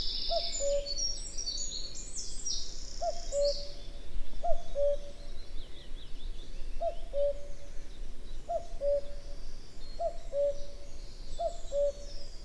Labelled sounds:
Common Cuckoo (Cuculus canorus)
- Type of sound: song
- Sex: male
- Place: Hensies, Hainaut, Wallonie, Belgium
- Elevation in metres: 30
- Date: 2020-06-03 11:00
- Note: Unedited recording, Telinga Pro 5 + Mixpre 3